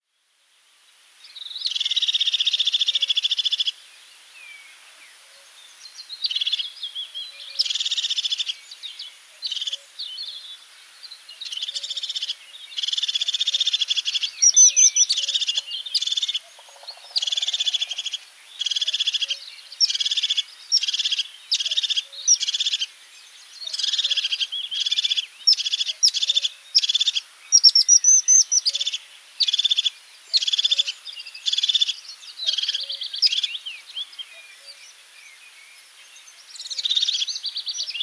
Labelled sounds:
European Crested Tit (Lophophanes cristatus)
- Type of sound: alarm call, song
- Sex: female, male
- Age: adult
- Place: Tonnetjesdelle, Elspeet, Netherlands
- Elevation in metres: 50
- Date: 2020-05-12 05:56